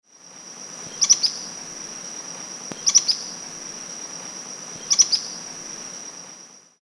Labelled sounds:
Swallow-winged Puffbird (Chelidoptera tenebrosa)
- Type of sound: canto
- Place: RPPN Estação Veracel, Porto Seguro-BA, Bahia, Brazil
- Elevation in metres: 80
- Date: 2017-07-06 08:25